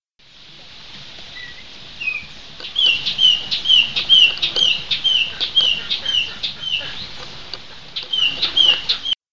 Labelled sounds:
Yellow-backed Oriole (Icterus chrysater)
- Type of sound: song
- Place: Reserva Natural la playita Apia, Risaralda, Colombia
- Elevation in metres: 1500
- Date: 2013-07-18 11:00